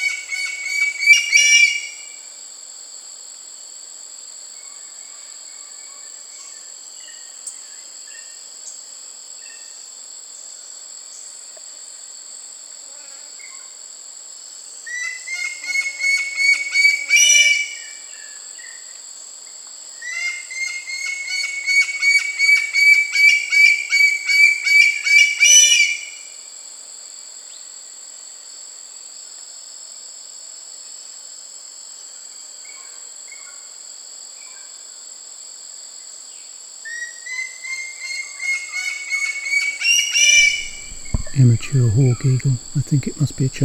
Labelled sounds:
Changeable Hawk-Eagle (Nisaetus cirrhatus)
- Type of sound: call